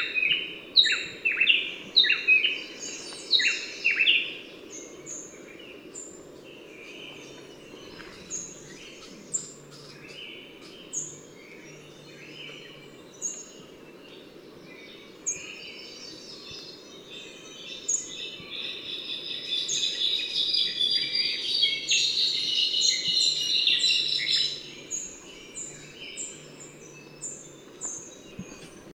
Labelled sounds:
Brown-backed Solitaire (Myadestes occidentalis)
- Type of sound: song